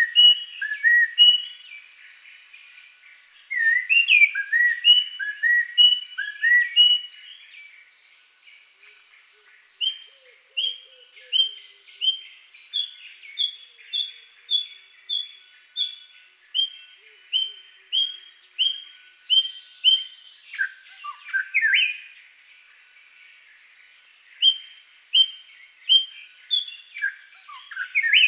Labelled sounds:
Abyssinian Ground Thrush (Geokichla piaggiae)
- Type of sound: song